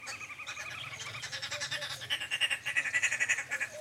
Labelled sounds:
Green Wood Hoopoe (Phoeniculus purpureus)
- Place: Kwinella, Kiang Central, Lower River, Gambia
- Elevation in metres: 30
- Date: 2023-02-06 09:00